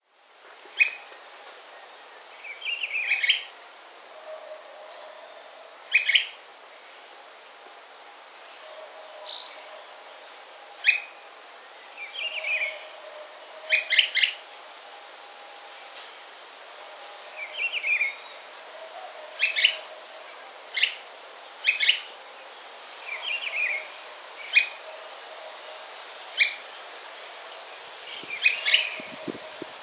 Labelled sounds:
Brown-crested Flycatcher (Myiarchus tyrannulus)
- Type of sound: call
- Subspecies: bahiae
- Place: Uberlândia, Minas Gerais, Brazil
- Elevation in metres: 850
- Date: 2017-09-24 10:30
- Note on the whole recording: All timings original. In a Myracrodruon urundeuva tree. Gallery forest, Uberabinha River limiting one side of my backyard. Filtered at 500 Hz high pass. Treated mildly for noise reduction. Two off notes areas filtered at 1000 high pass. Normalized